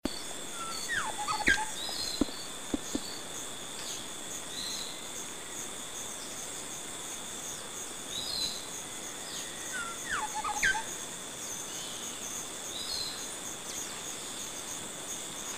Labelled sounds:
Black-bellied Wren (Pheugopedius fasciatoventris)
- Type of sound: song
- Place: RNA El Paujil, Serrania de las Quinchas, Santander, Colombia
- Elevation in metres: 350
- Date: 2005-02-03 18:00